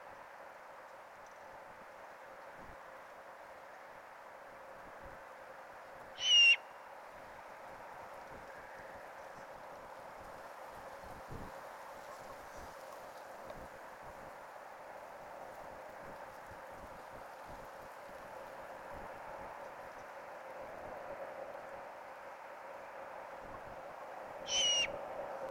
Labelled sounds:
Great Horned Owl (Bubo virginianus)
- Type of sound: begging call